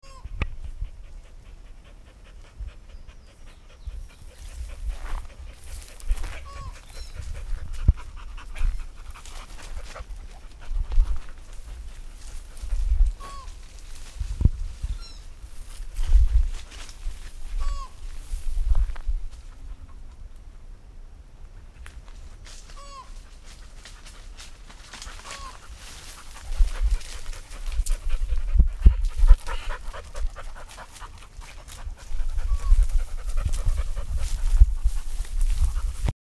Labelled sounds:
Laughing Falcon (Herpetotheres cachinnans)
- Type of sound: song
- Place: Israelândia, Israelândia, Goiás, Brazil
- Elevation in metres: 420
- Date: 2016-04-16 09:10
- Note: Recorded in dry forest at the base of Pesque Pague Pirarucu ridge. Suggestions for corrections are welcome